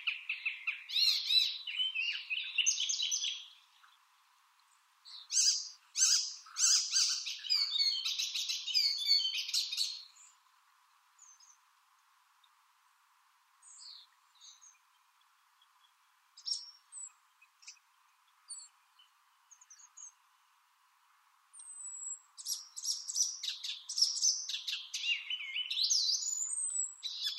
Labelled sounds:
Icterine Warbler (Hippolais icterina)
- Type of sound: song